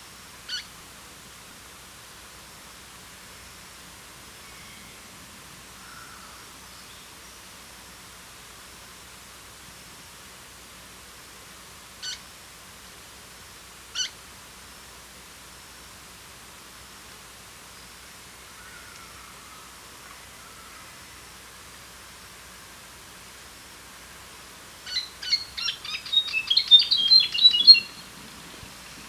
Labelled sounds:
Dimorphic Fantail (Rhipidura brachyrhyncha)